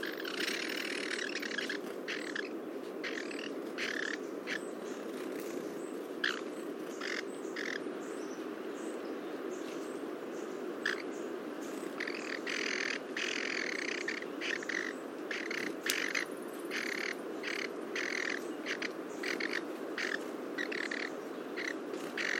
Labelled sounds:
Rufous-crowned Tody-Flycatcher (Poecilotriccus ruficeps)
- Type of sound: begging call
- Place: Cundinamarca, Guayabetal, Camino San Juanito Monterredondo, Colombia
- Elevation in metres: 2200
- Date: 2017-01-20 08:00